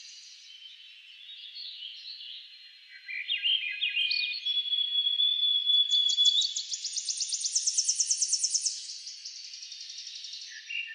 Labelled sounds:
White-throated Sparrow (Zonotrichia albicollis)
- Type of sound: song